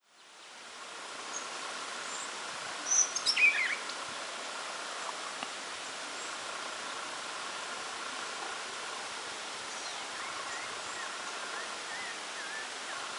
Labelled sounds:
Buff-throated Saltator (Saltator maximus)
- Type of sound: song
- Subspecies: gigantodes
- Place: Tlaixo, Zongolica, Veracruz, Mexico
- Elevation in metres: 1500
- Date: 2019-02-03 08:00
- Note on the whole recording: Dos aves alimentandose sobre cafetos a unos 2m de altura, solo una vocalizaba. Amplificado y filtro HP